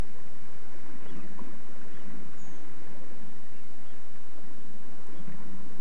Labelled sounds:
Redwing (Turdus iliacus)
- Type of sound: nocturnal flight call
- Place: Ballyvoge, Cork, County Cork, Ireland
- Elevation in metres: 50
- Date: 2021-11-02 04:00